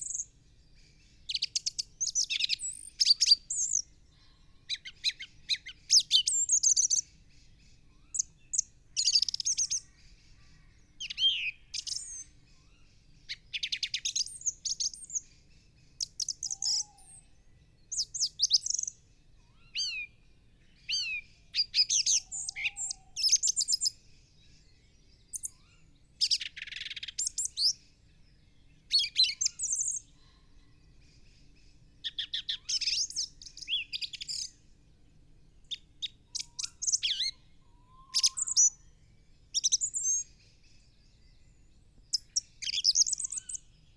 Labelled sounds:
Song Thrush (Turdus philomelos)
- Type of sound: song